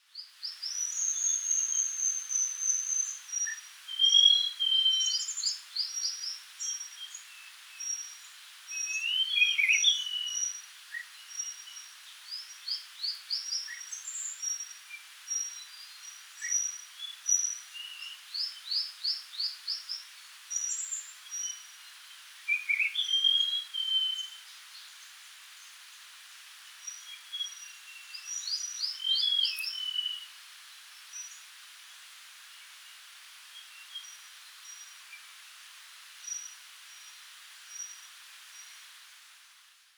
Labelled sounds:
White-crowned Forktail (Enicurus leschenaulti)
- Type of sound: song
- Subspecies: indicus
- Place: Nam Kat Yorla Pa (waterfall road), Oudomxay, Laos
- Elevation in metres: 800
- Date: 2023-03-31 08:00
- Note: Not seen, so not 100% but species was present here; also Bar-winged Flycatcher-Shrike (?) and possibly White-tailed Robin? Cf. XC804420